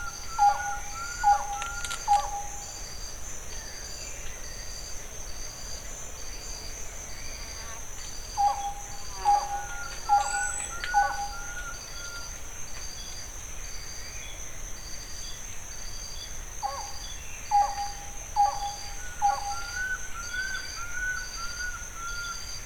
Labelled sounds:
Amazonian Antpitta (Hylopezus berlepschi)
- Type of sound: song